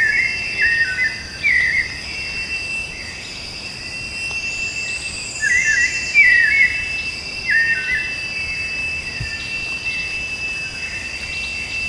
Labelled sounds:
White-necked Thrush (Turdus albicollis)
- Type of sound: song